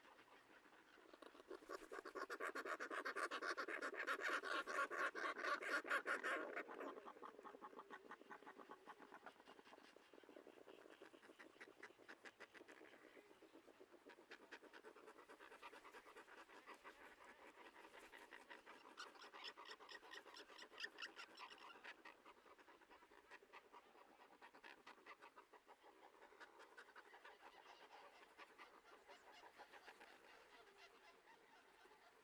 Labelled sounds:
Antarctic Petrel (Thalassoica antarctica)